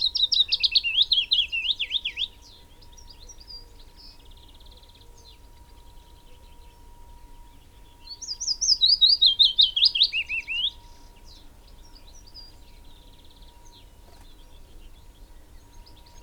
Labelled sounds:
Willow Warbler (Phylloscopus trochilus)
- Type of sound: song